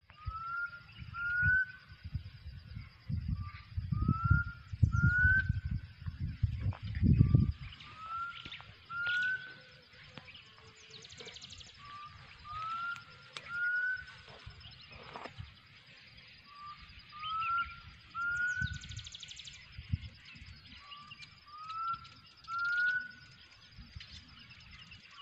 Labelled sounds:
Black Cuckoo (Cuculus clamosus)
- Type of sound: song
- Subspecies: gabonensis
- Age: adult
- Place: Mandegee farm, oloitoktok, Kenya
- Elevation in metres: 1500
- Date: 2021-12-12 8:07
- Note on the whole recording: rufous morph